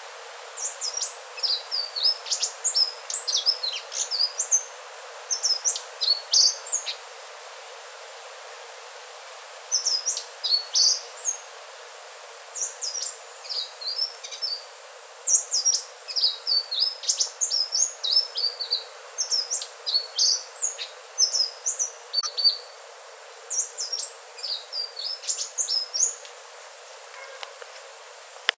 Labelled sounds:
Indigo Flycatcher (Eumyias indigo)
- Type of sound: song
- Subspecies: ruficrissa
- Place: Beutong, Kabupaten Nagan Raya, Aceh, Indonesia
- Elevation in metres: 1950
- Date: 2018-07-12 14:00